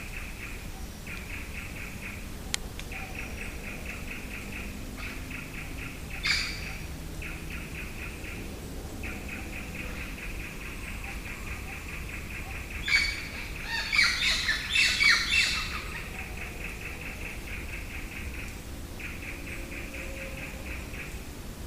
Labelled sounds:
Orange-winged Amazon (Amazona amazonica)
- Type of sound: group